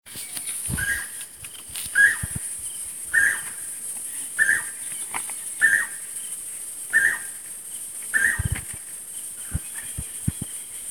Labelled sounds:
Levaillant's Cuckoo (Clamator levaillantii)
- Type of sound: call
- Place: Mapungubwe National Park, South Africa
- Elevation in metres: 550
- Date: 2014-12-10 17:00